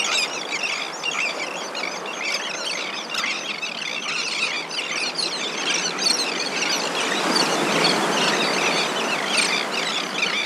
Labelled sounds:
Elegant Tern (Thalasseus elegans)
- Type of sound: call